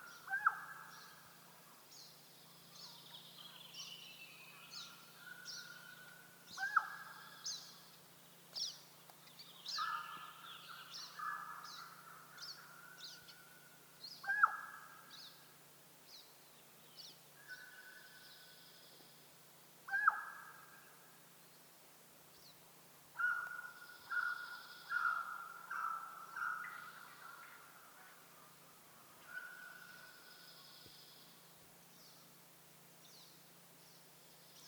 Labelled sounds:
Mountain Quail (Oreortyx pictus)